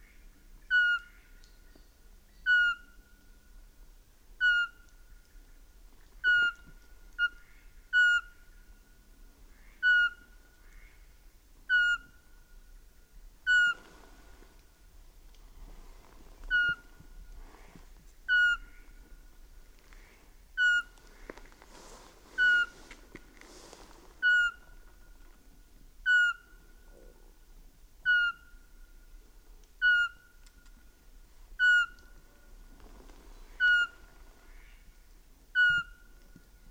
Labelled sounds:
Eurasian Pygmy Owl (Glaucidium passerinum)
- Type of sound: song